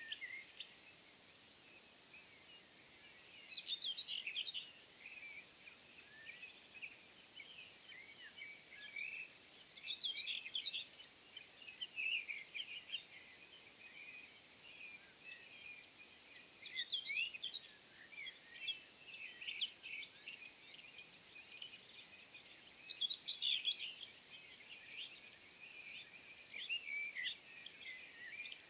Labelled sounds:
Common Grasshopper Warbler (Locustella naevia)
- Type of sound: song